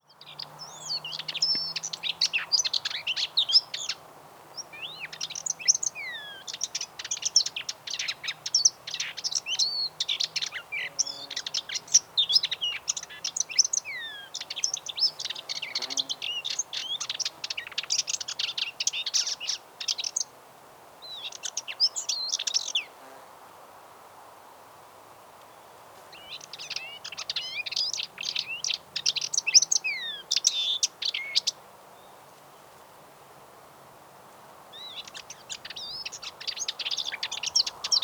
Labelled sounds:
Eastern Subalpine Warbler (Curruca cantillans)
- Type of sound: song
- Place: Bournazel, Tarn, Occitanie, France
- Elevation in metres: 320
- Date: 2017-04-09 17:50
- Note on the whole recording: Same bird as XC385178, XC385179, XC385180 and XC385181. High-pass filter (500Hz, 6dB)